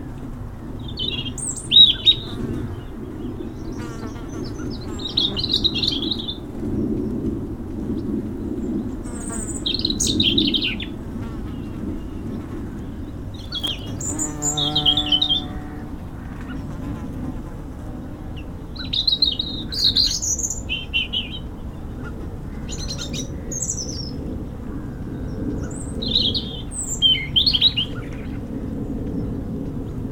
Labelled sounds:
European Robin (Erithacus rubecula)